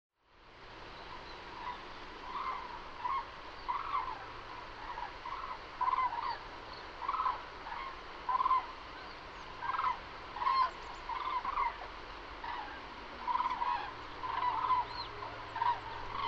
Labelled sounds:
Common Crane (Grus grus)
- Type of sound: flight call
- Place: NIDRUM Schwartzberg (near Bütgenbach), Liège, Wallonie, Belgium
- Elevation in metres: 550
- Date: 2021-02-19 10:30
- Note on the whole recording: Groups on migration